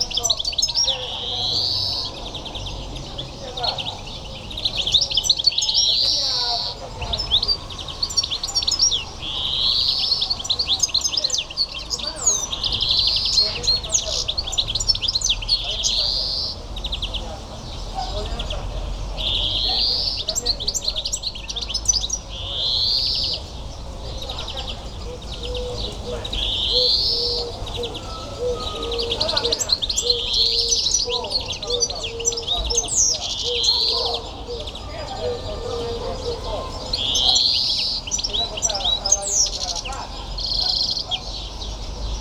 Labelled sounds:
European Goldfinch (Carduelis carduelis)
- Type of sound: song